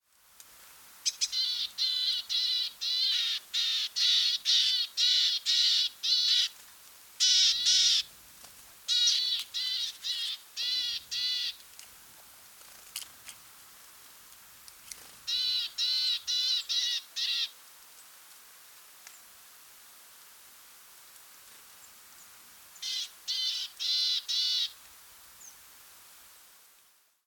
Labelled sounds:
Willow Tit (Poecile montanus)
- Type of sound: alarm call
- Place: Gmina Latowicz (near Budy Wielgoleskie), Powiat miński, Mazowieckie, Poland
- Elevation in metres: 160
- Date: 2020-12-25 12:30